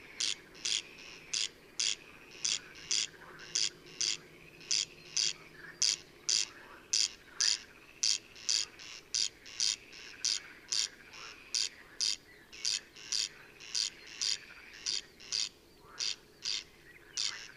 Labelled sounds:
Corn Crake (Crex crex)
- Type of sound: song